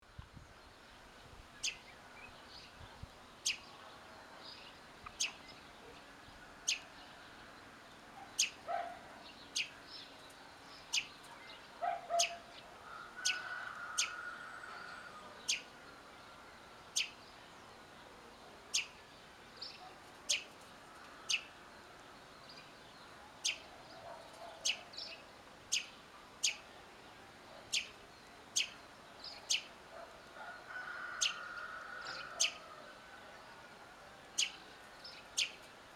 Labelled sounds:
Eurasian Tree Sparrow (Passer montanus)
- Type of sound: song
- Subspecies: montanus
- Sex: male
- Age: adult
- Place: Toky, Pidvolochys'kyi district, Ternopil's'ka oblast, Ukraine
- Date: 2020-03-20 14:34